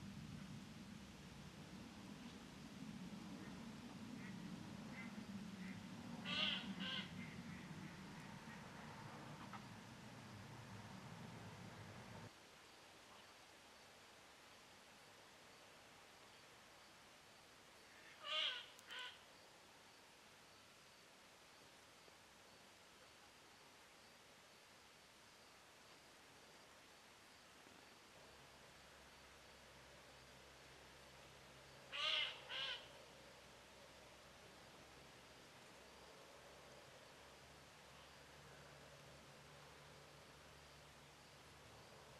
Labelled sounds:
Eurasian Teal (Anas crecca)
- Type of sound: call
- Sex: female
- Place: Saint-Jean-le-Thomas, Manche, Normandie, France
- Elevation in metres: 10
- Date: 2022-05-30 23:30